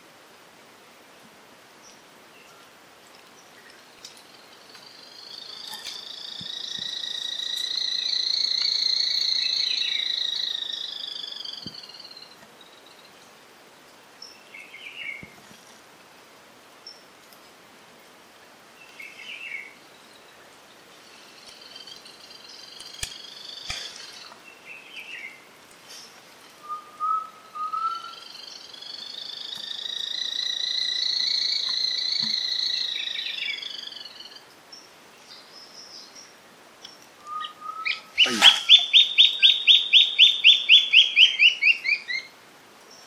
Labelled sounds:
Olivaceous Woodcreeper (Sittasomus griseicapillus)
- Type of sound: song